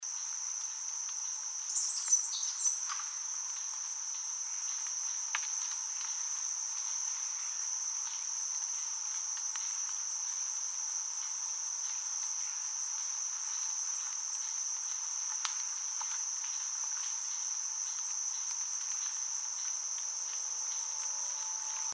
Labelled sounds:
Sooty Grassquit (Asemospiza fuliginosa)
- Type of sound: song
- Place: PN Iguazu, Missiones, Argentina
- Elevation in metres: 190
- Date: 2011-02-19 16:05
- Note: Natural song of a male singing from about 4-5m up in taller temperate forest (no obvious bamboo componant).. Last song of a series